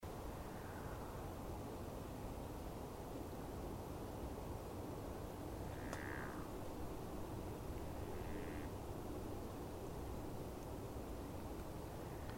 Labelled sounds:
Pickerel Frog (Lithobates palustris)
- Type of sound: advertisement call
- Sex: male
- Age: adult
- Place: Brinton Brook Sanctuary, Croton, New York, United States
- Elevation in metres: 20
- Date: 2014-04-19 11:20
- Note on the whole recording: Interesting and very marked variation in the pitches and pulse rates of the snores of different males